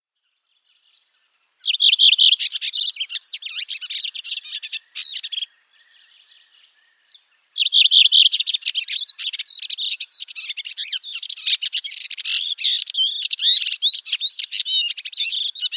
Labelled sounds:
Redwing (Turdus iliacus)
- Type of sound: song
- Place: Vega, Nordland, Norway
- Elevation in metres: 20
- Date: 2017-05-04 08:00